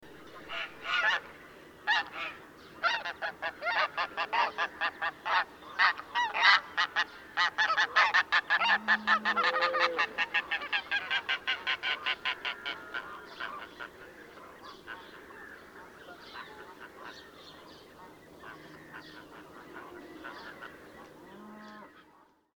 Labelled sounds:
Greylag Goose (Anser anser)
- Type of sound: call
- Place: Hornborgarsjön, Västergötland, Sweden
- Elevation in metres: 120
- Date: 2013-07-23 06:06
- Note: Hybrid Graylag Goose/Canada Goose. Same as XC153132